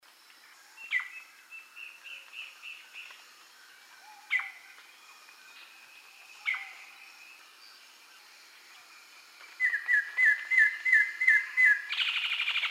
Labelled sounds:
Goeldi's Antbird (Percnostola goeldii)
- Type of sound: alarm call, call, song
- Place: Parque Estadual Chandless, Santa Rosa do Purus, Acre, Brazil
- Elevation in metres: 220
- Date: 2008-08-06 8:33
- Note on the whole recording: DCB 627-12i